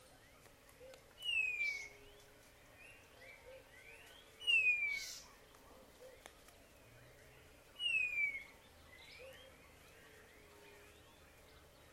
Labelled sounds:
Rufous-backed Thrush (Turdus rufopalliatus)
- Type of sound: call
- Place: Rancho Primavera, El Tuito, Jalisco, Mexico
- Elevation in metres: 587
- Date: 2010-05-23 7:57
- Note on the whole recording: Yellow-green Vireo calling immediately following many of the thrush calls